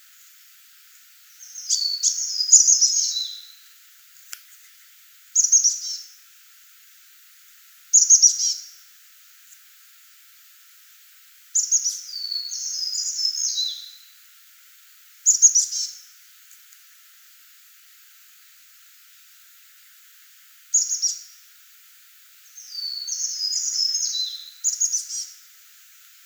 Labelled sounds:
Hermit Warbler (Setophaga occidentalis)
- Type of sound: song
- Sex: male
- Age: adult
- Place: Sandy Creek Main Road, Remote, Coos County, Oregon, United States
- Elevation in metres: 320
- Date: 2021-05-03 10:37